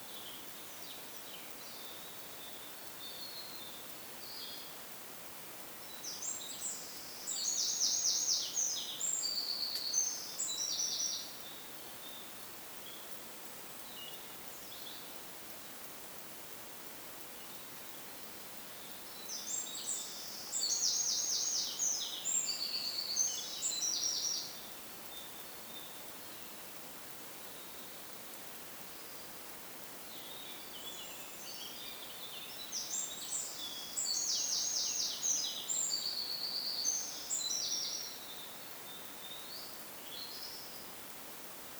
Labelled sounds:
Eurasian Wren (Troglodytes troglodytes)
- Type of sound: song